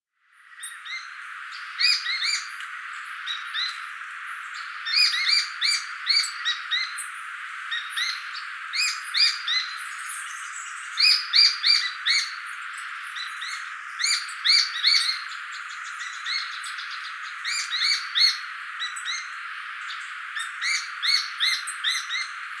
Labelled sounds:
Black-billed Treehunter (Thripadectes melanorhynchus)
- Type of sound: song
- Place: Manu Andean Slope, Cuzco, Peru
- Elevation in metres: 1000
- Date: 1995-06-27 07:00
- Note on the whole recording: ID certainty 100%. (Archiv. tape 30 side B track 29 seq. A)